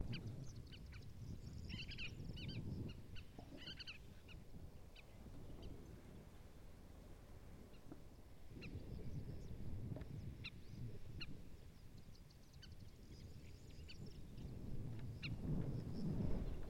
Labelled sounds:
Collared Pratincole (Glareola pratincola)
- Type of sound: flight call
- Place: Vila Franca de Xira (near Sobralinho), Vila Franca de Xira, Lisboa, Portugal
- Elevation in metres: 0
- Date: 2015-05-18 15:00
- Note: Adult in flight, very windy, almost impossible to record. Telinga PRO 5